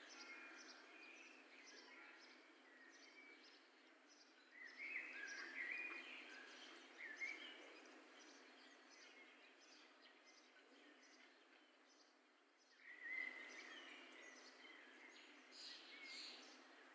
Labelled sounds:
Common Blackbird (Turdus merula)